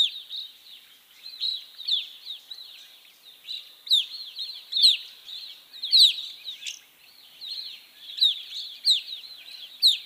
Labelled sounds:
Evening Grosbeak (Hesperiphona vespertina)
- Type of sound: call